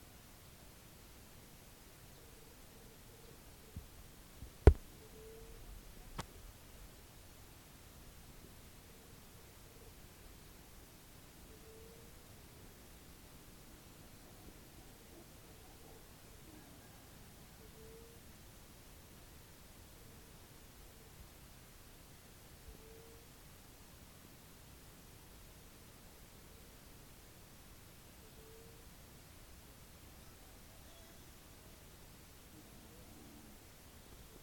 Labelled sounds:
White-tipped Dove (Leptotila verreauxi)
- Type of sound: song
- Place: Las Flores, José Gálvez, Celendín, Cajamarca, Peru
- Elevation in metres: 3001
- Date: 2019-06-30 07:20
- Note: Thesis: Diversity of avifauna of the Humid Montane Scrub of Las Flores, José Gálvez, Celendín, Cajamarca, Peru. Las Flores community, Humid Montane Scrub, Dry season, Clear, No seen, naturally vocalized